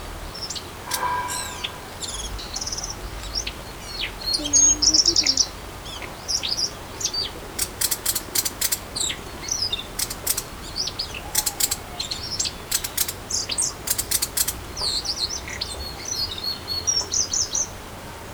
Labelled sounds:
Indian Blue Robin (Larvivora brunnea)
- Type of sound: call
- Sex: male
- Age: adult
- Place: Shimla (near Sarahan), Shimla Division, Himachal Pradesh, India
- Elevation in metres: 2300
- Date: 2023-05-30 17:30